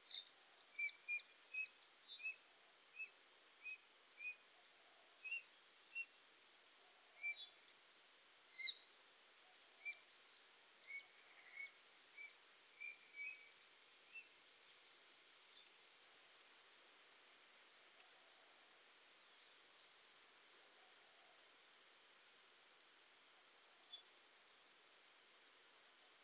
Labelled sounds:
Pied Falconet (Microhierax melanoleucos)